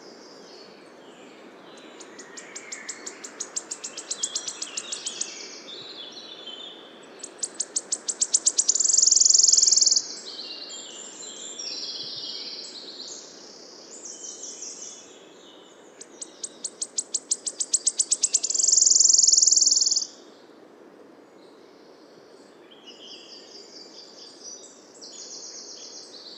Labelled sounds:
Wood Warbler (Phylloscopus sibilatrix)
- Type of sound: song